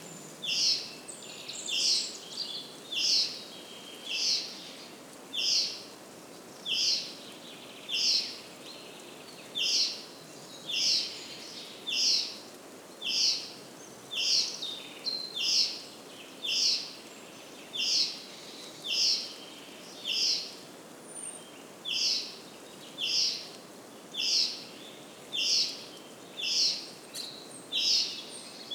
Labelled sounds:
Common Chaffinch (Fringilla coelebs)
- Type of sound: call